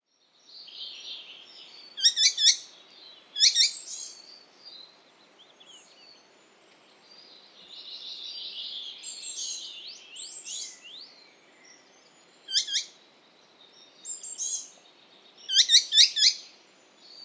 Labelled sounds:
Icterine Warbler (Hippolais icterina)
- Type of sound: song
- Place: Bådahällan, Umeå Municipality, Västerbotten County, Sweden
- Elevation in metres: 0
- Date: 2023-05-25 07:00